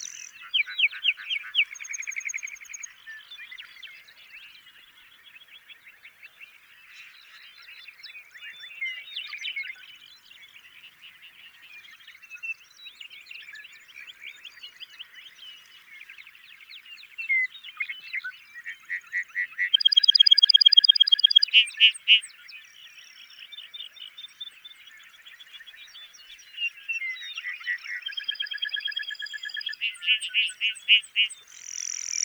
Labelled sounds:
Lark Bunting (Calamospiza melanocorys)
- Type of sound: song